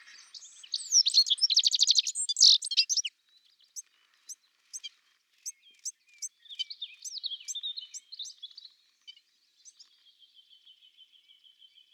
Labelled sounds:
Citril Finch (Carduelis citrinella)
- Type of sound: song
- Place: Arrondissement de Carpentras (near Bédoin), Vaucluse, Provence-Alpes-Côte d'Azur, France
- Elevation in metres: 1800
- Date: 2022-05-16 09:00